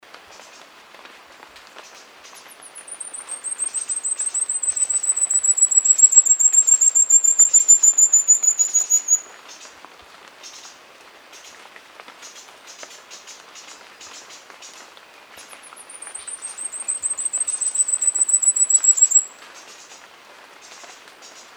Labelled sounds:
Indigo Flowerpiercer (Diglossa indigotica)
- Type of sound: call, song
- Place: Mashpi Road, Pichincha, Ecuador
- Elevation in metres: 1400
- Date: 2014-02-09 07:30